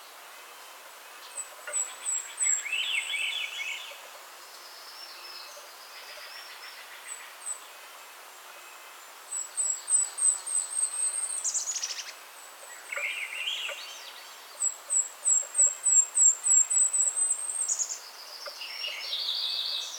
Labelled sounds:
Golden-crowned Kinglet (Regulus satrapa)
- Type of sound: song